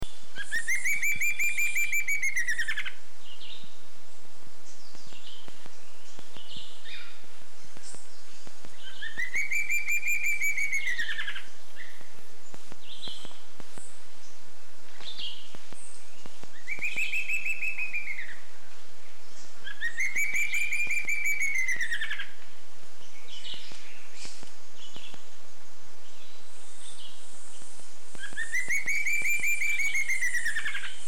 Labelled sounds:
Spot-breasted Antvireo (Dysithamnus stictothorax)
- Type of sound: Song
- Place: Reserva Ecológica de Guapiaçu, RJ, Brazil
- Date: 2006-09-11 11:41